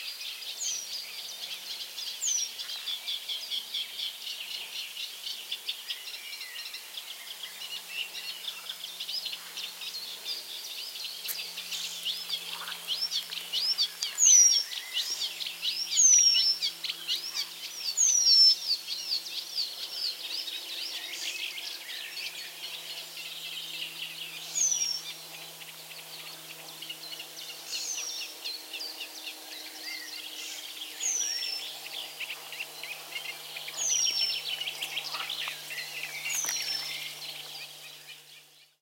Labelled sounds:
Eurasian Penduline Tit (Remiz pendulinus)
- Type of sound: call